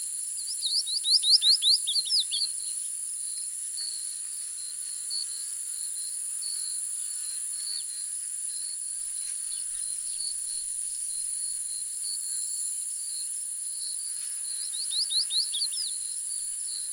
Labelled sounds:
Cinnamon-rumped Seedeater (Sporophila torqueola)
- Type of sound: song
- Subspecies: atriceps
- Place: Privanzas Los Mochis Ahome, Sinaloa, Mexico
- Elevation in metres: 10
- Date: 2019-08-03 08:00